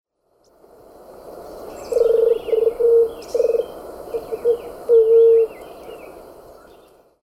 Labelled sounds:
White-tipped Dove (Leptotila verreauxi)
- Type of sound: song
- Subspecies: decolor
- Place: Loja: Macará-Zapotillo road, Ecuador
- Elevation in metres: 400